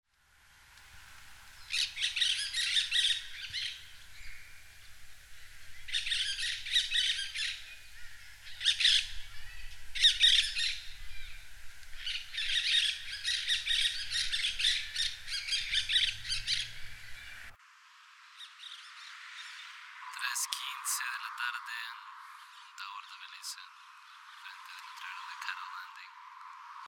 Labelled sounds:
Olive-throated Parakeet (Eupsittula nana)
- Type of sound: call
- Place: Hopeville, Toledo District, Belize
- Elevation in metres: 10
- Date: 2016-12-05 15:30